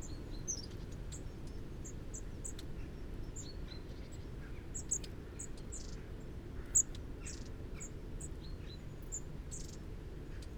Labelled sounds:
Long-tailed Tit (Aegithalos caudatus)